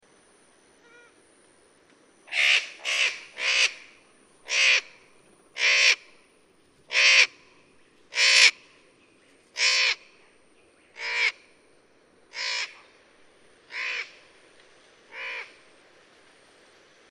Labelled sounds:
Masked Shining Parrot (Prosopeia personata)
- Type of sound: call
- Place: Pipeline track, Colo y Suva, Viti Levu, Fiji
- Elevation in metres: 200
- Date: 2012-06-23 15:38
- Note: Calls of a flying bird. Recording equipment: Telinga pro 7 stereo dat mic, sound devices 702